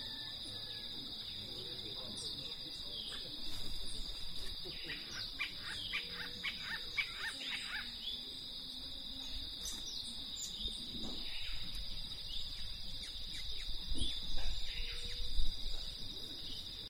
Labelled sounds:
Jet Antbird (Cercomacra nigricans)